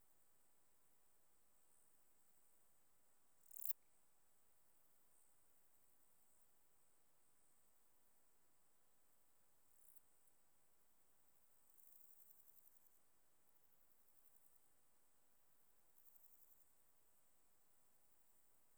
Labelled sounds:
Stal's Saddle Bush-cricket (Lluciapomaresius stalii)